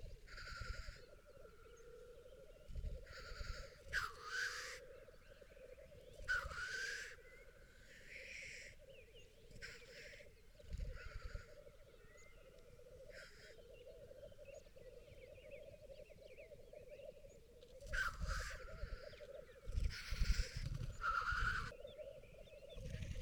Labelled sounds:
Black Grouse (Lyrurus tetrix)